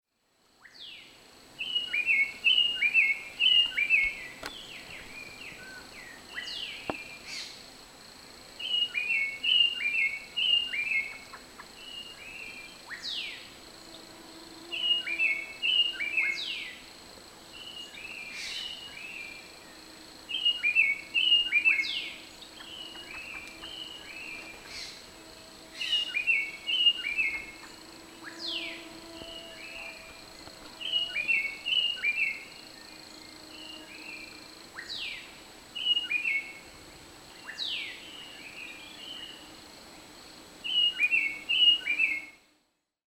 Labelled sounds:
White-breasted Wood Wren (Henicorhina leucosticta)
- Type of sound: song
- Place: Reserva de Vida Silvestre El Armado, Olancho, Honduras
- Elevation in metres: 1900
- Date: 2013-05-08 14:00